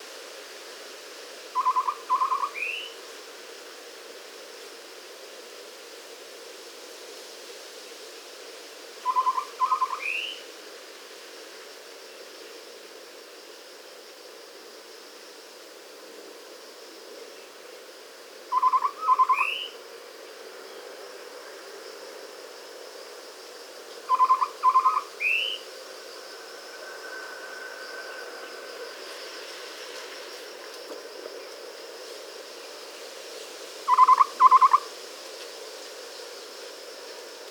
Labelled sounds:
Taiwan Scimitar Babbler (Pomatorhinus musicus)
- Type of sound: song
- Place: Guandu wetland, Taipei, Taiwan
- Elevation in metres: 0
- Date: 2019-04-27 10:39